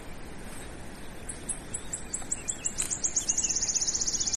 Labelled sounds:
Wood Warbler (Phylloscopus sibilatrix)
- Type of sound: song
- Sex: male
- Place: Gabardito (Echo), Spain
- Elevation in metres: 1500
- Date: 2022-05-22 12:00
- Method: in the hand